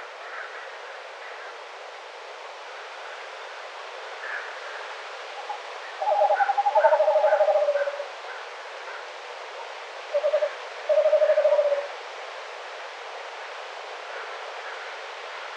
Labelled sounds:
Western Screech Owl (Megascops kennicottii)
- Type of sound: call